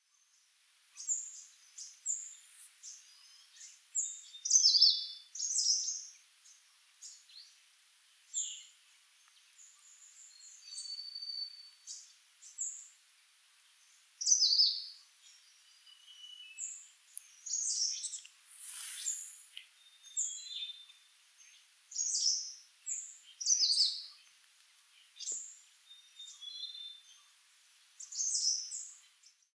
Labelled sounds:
Ashy-throated Warbler (Phylloscopus maculipennis)
- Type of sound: call
- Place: Phou Sam Soum, Xiangkhouang, Laos
- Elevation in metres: 2300
- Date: 2023-02-14 07:00
- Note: Not seen; ID based on sound recording